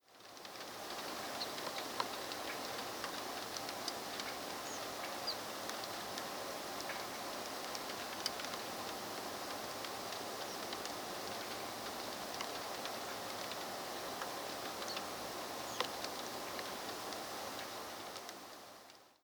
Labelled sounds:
Ortolan Bunting (Emberiza hortulana)
- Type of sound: nocturnal flight call
- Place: Tarnos, Landes, Nouvelle-Aquitaine, France
- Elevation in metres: 40
- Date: 2021-04-20 03:00